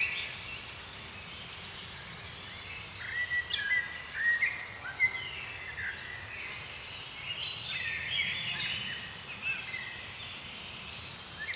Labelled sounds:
Collared Flycatcher (Ficedula albicollis)
- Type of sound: song